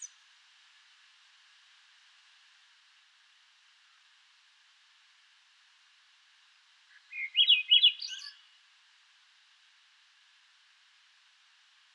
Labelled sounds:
Swainson's Thrush (Catharus ustulatus)
- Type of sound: song